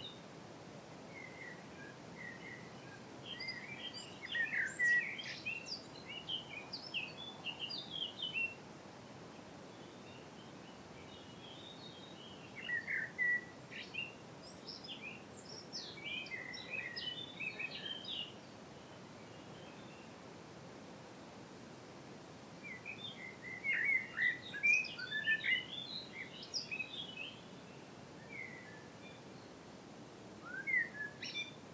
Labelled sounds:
Eurasian Blackcap (Sylvia atricapilla)